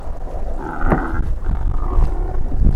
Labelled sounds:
Flightless Cormorant (Nannopterum harrisi)
- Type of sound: call
- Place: Galapagos, Fernandina, Punta Espinosa, Ecuador
- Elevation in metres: 0
- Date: 2013-02-19 10:30
- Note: Single call. These recordings were made in a noisy colony of c.12 individuals. The vocalizations were made by a few displaying individuals both on land and in the water. Unfortunately a lot of noise by wind